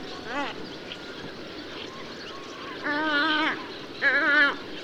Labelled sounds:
Pallas's Gull (Ichthyaetus ichthyaetus)
- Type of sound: call
- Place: Rybache, Kazakhstan
- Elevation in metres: 356
- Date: 2011-05-26 14:56